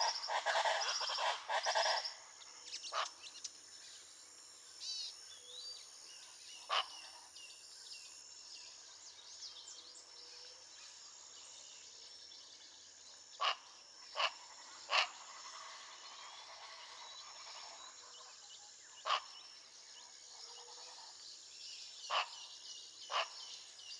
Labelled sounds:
Colombian Chachalaca (Ortalis columbiana)
- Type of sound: song